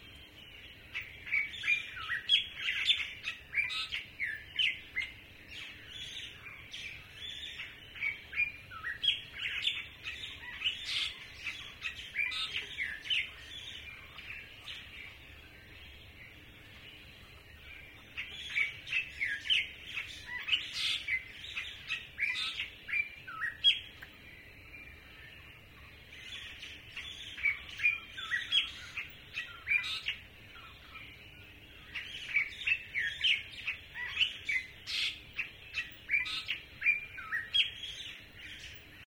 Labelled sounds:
Cape Starling (Lamprotornis nitens)
- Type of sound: song